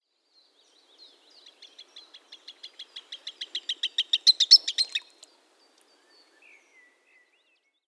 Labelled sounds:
Green Sandpiper (Tringa ochropus)
- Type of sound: call, flight call
- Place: Gmina Wyry (near Tychy), Powiat mikołowski, śląskie, Poland
- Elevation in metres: 260
- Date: 2020-05-04 18:38